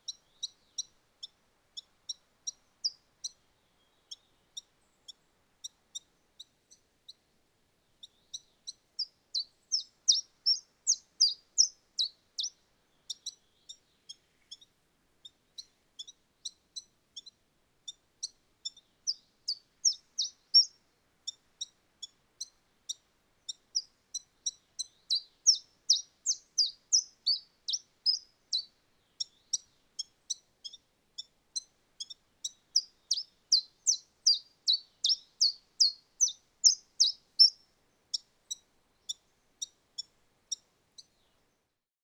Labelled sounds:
Mountain Chiffchaff (Phylloscopus sindianus)